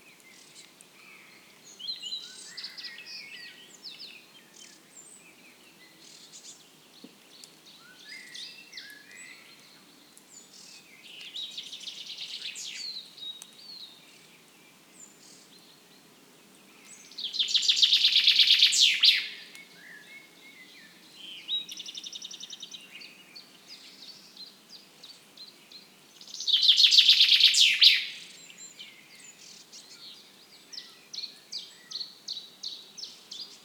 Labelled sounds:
Common Chaffinch (Fringilla coelebs)
- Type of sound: song